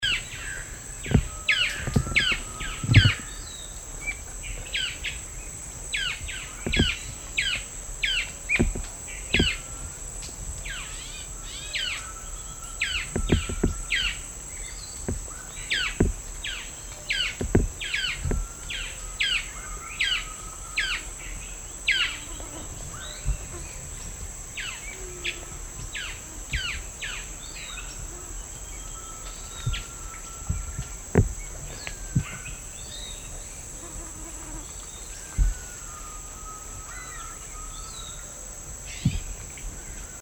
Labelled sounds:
Amazonian Streaked Antwren (Myrmotherula multostriata)
- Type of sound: song
- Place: La Macarena, Meta, Colombia
- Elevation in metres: 280
- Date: 2013-10-02 08:30